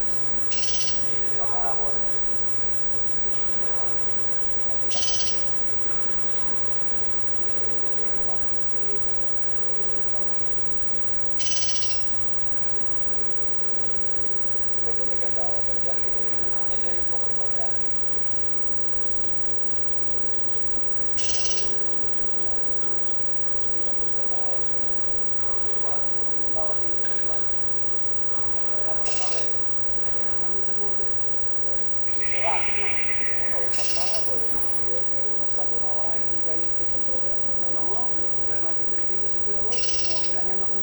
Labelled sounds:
Antillean Piculet (Nesoctites micromegas)
- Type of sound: call
- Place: Santa Elena Road, Barahona, Municipio Santa Cruz de Barahona, Barahona, Dominican Republic
- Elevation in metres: 200
- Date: 2013-10-31 17:35
- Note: Same bird and location as in XC154222. Equipment: Olympus LS10 & Sennheiser MKE-400. File modifications: cropped at both ends and amplified by a factor of two